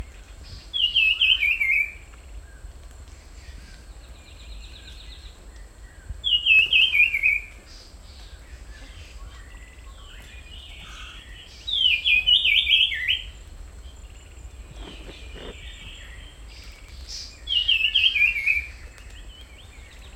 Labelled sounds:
Brown-cheeked Fulvetta (Alcippe poioicephala)
- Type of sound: song
- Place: Huai Mae Phriang (near Huai Mae Priang), Kaeng Krachan District, Phetchaburi, Thailand
- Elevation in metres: 220
- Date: 2023-06-30 09:55